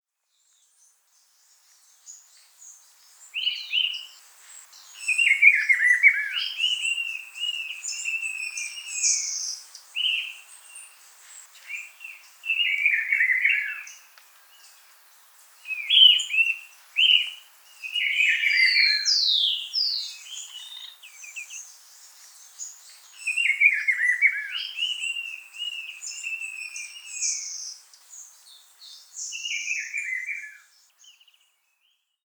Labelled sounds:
Black-billed Peppershrike (Cyclarhis nigrirostris)
- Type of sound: song
- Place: Reserva Rio Blanco, Manizales, Colombia
- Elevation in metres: 2600
- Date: 2022-07-06 08:38